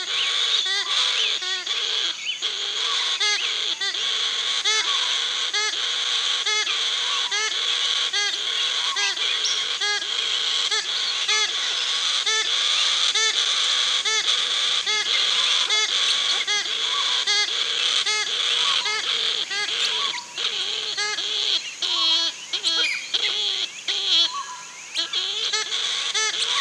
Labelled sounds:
Galah (Eolophus roseicapilla)